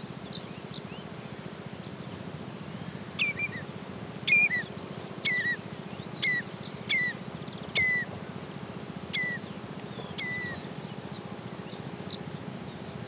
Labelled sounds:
Western Yellow Wagtail (Motacilla flava)